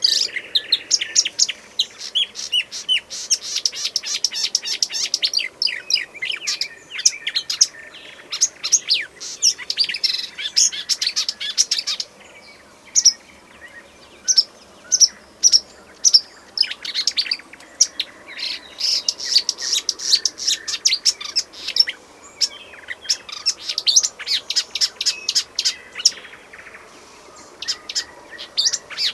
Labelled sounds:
Marsh Warbler (Acrocephalus palustris)
- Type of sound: song